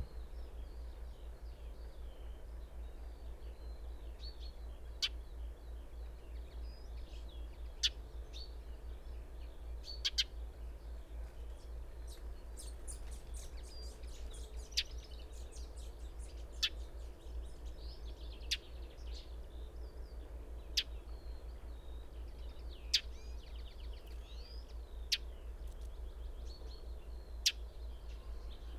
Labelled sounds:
Eurasian Tree Sparrow (Passer montanus)
- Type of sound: call